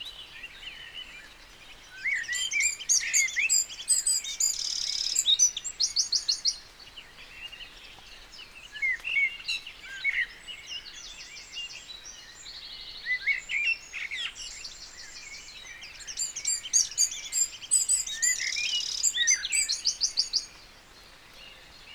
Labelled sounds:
Eurasian Wren (Troglodytes troglodytes)